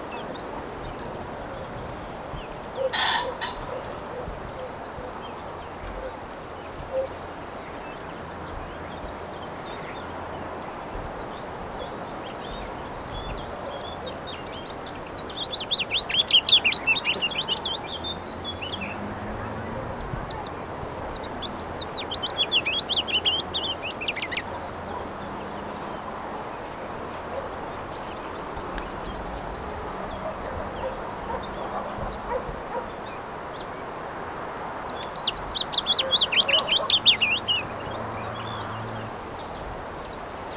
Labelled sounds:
Willow Warbler (Phylloscopus trochilus)
- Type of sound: song